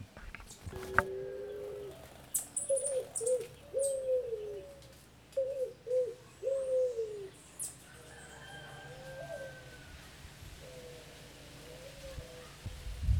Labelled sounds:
Scaly-naped Pigeon (Patagioenas squamosa)
- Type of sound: song
- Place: Windwardside, Saba, Netherlands
- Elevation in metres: 400
- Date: 2015-02-28 15:30
- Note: Bird calling near top of huge mango in Glenn Holm's well-planted back yard garden and feeder station